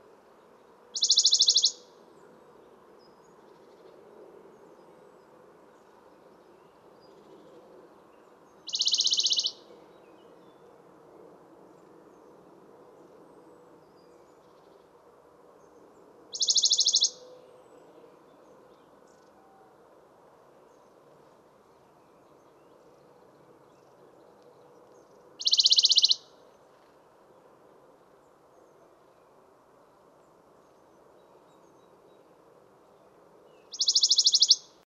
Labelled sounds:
Western Bonelli's Warbler (Phylloscopus bonelli)
- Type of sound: song